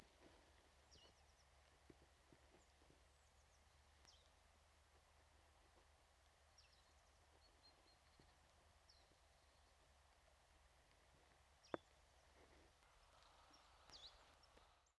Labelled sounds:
Pallas's Leaf Warbler (Phylloscopus proregulus)
- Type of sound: call
- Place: Mörbylånga Municipality, Kalmar County, Sweden
- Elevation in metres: 0
- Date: 2022-11-01 09:00